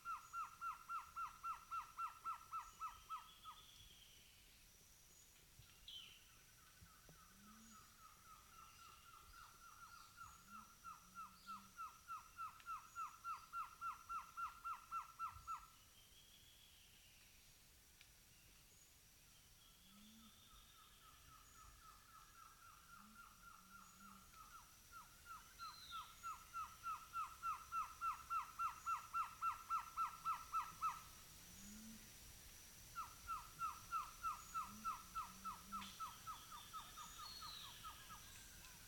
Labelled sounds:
Green-backed Trogon (Trogon viridis)